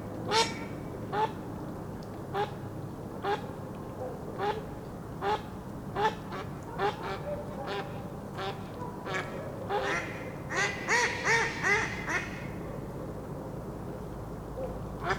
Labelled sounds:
Mallard (Anas platyrhynchos)
- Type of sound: call